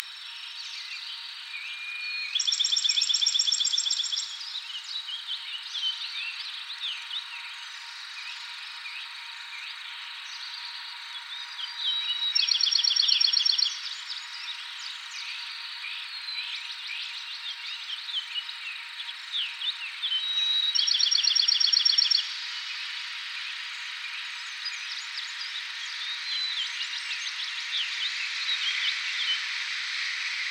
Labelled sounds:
Bachman's Sparrow (Peucaea aestivalis)
- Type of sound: song
- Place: Rabun, Baldwin County, Alabama, United States
- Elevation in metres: 70
- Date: 2023-05-03 07:05